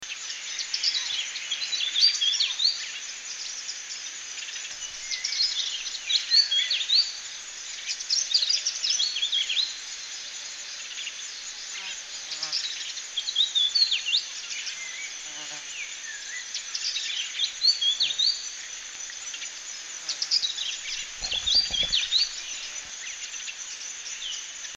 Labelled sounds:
Livingstone's Flycatcher (Erythrocercus livingstonei)
- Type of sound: song
- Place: Liwonde NP southern area, Machinga, Southern Region, Malawi
- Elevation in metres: 480
- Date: 2015-12-06 08:23